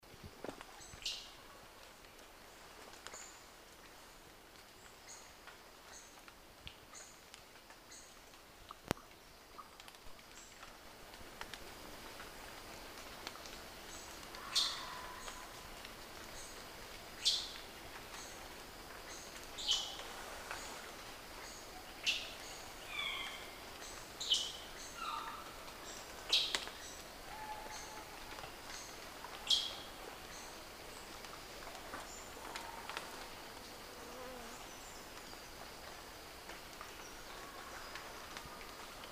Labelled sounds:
Lesser Melampitta (Melampitta lugubris)
- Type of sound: call
- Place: Papua New Guinea 'Ambua Lodge', Southern Highlands, Papua New Guinea
- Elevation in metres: 2300
- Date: 2009-08-03 14:00